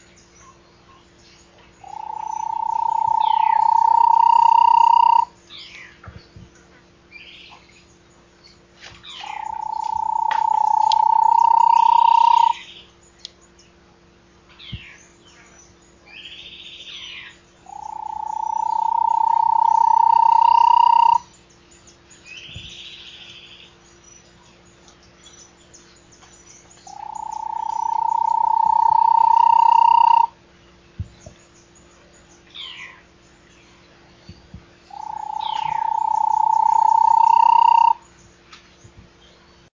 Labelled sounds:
Bahia Tapaculo (Eleoscytalopus psychopompus)
- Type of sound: song